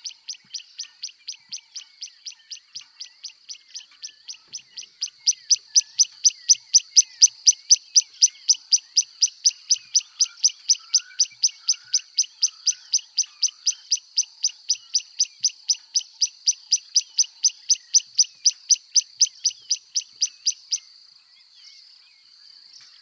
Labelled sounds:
Tawny-flanked Prinia (Prinia subflava)
- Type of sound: song